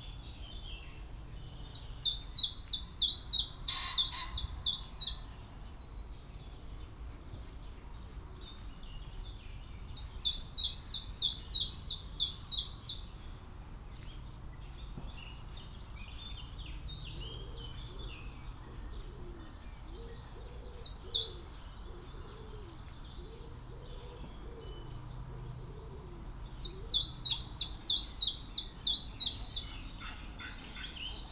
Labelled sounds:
Common Chiffchaff (Phylloscopus collybita)
- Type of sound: song